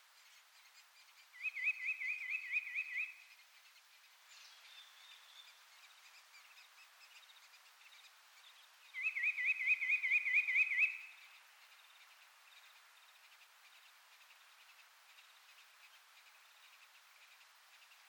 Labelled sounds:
White-breasted Nuthatch (Sitta carolinensis)